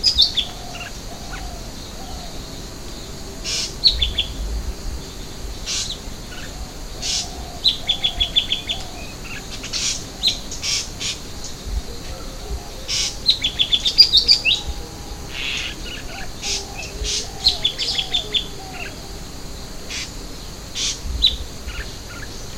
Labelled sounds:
Golden-fronted Leafbird (Chloropsis aurifrons)